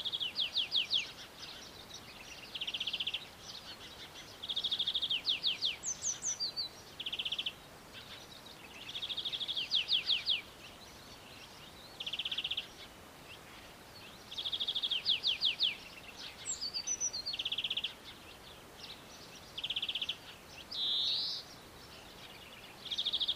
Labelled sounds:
European Greenfinch (Chloris chloris)
- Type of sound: song